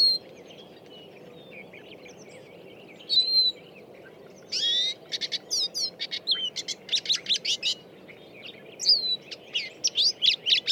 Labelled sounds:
Lesser Goldfinch (Spinus psaltria)
- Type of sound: song